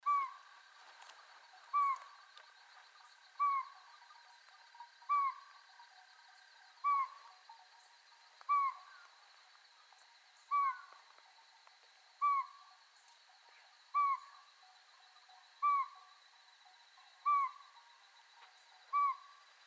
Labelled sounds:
Baja Pygmy Owl (Glaucidium hoskinsii)
- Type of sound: call
- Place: Rancho Guigero, Baja California Sur, Mexico
- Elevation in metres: 400
- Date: 2019-02-19 18:40
- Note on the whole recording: RPB; irritating cow bells, but fewer than the second; 1st of three recordings of this individual (others are XC466235 and XC466236) ; interval shortened at 0:35; seems to be a second bird occasionally adding slightly higher pitched notes